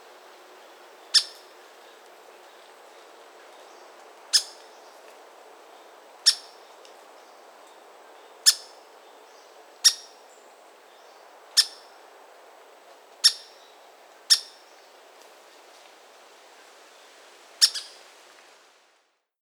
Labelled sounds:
Streaked Flycatcher (Myiodynastes maculatus)
- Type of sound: call
- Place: Achiote, Colón, Panama
- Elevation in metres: 10
- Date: 2019-02-13 10:00